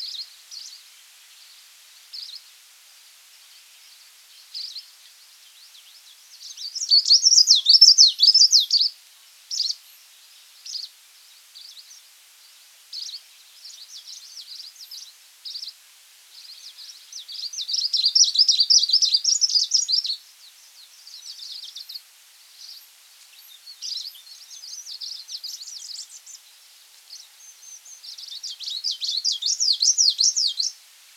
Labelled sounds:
Two-barred Warbler (Phylloscopus plumbeitarsus)